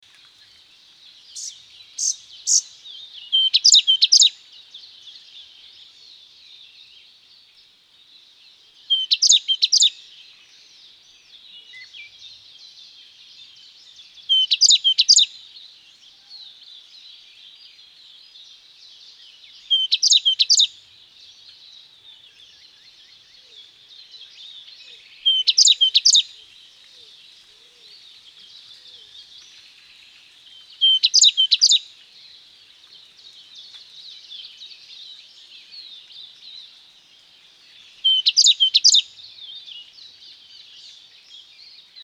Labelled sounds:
Cardinal Myzomela (Myzomela cardinalis)
- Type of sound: song
- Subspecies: lifuensis
- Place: We antenna road, Lifou, France
- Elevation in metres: 70
- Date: 2015-12-22 08:25
- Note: songs from a bird moving fairly high through dense humid forest on limestone karst